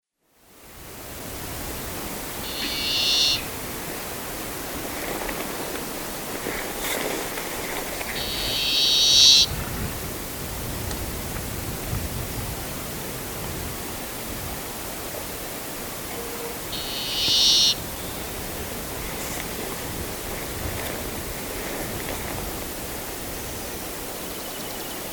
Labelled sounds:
Plumbeous Sierra Finch (Geospizopsis unicolor)
- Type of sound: song
- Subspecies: geospizopsis
- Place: Cotopaxi: Hacienda Yanahurco, Ecuador
- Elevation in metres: 3600